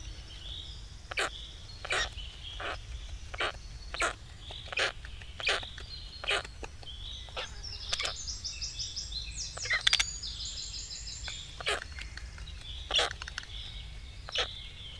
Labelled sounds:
Black Stork (Ciconia nigra)